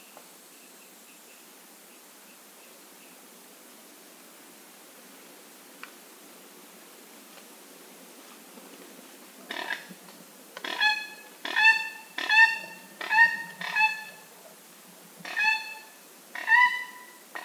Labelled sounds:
Plate-billed Mountain Toucan (Andigena laminirostris)